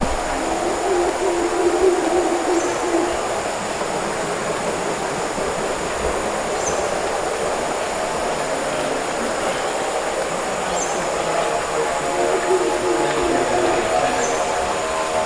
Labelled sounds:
Spectacled Imperial Pigeon (Ducula perspicillata)
- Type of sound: call
- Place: Weda, Central Halmahera, North Maluku, Indonesia
- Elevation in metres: 200
- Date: 2013-09-15 16:00
- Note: some chainsaw noise in the background